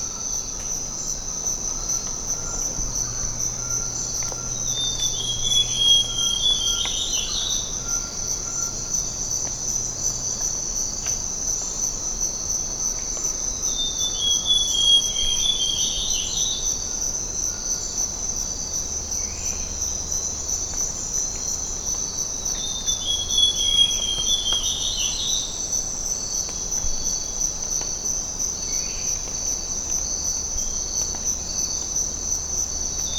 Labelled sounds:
Amazonian Grosbeak (Cyanoloxia rothschildii)
- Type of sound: song